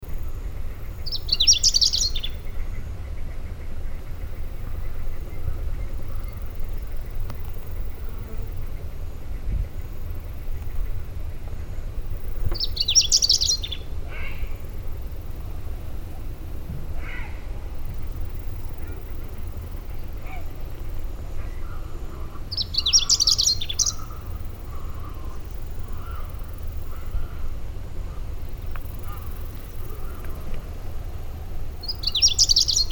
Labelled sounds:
Chestnut-eared Bunting (Emberiza fucata)
- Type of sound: song
- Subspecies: fucata
- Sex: male
- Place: Honghe National Nature Reserve, Heilongjiang, China
- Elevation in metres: 50
- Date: 2012-06-30 16:00
- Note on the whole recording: Singing from small bush in marshland